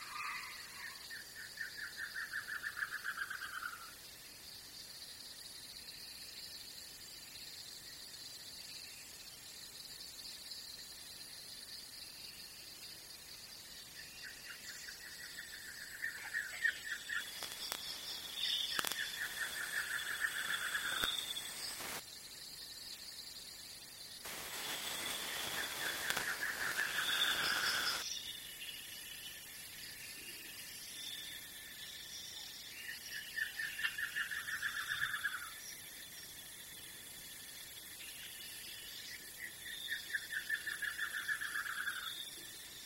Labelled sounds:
Scarlet-rumped Trogon (Harpactes duvaucelii)
- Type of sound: song